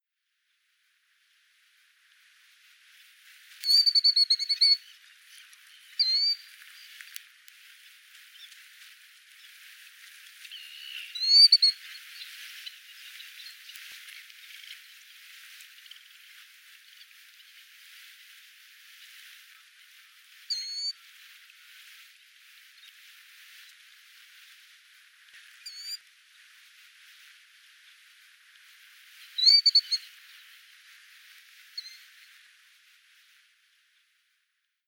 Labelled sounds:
Killdeer (Charadrius vociferus)
- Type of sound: alarm call
- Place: Willemstad, Santa Maria, Curaçao, Netherlands
- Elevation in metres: 10
- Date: 2019-05-16 08:18